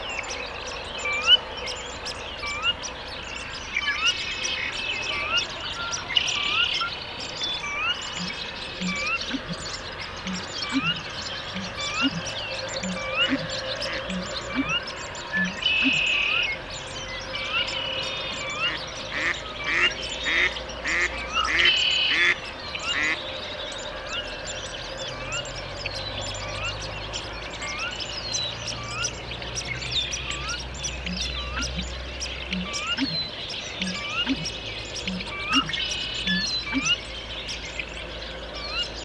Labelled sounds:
Sora (Porzana carolina)
- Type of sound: call